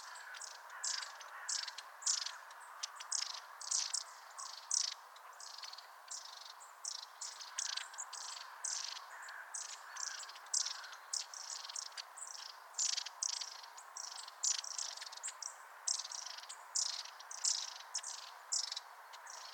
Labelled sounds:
Long-tailed Tit (Aegithalos caudatus)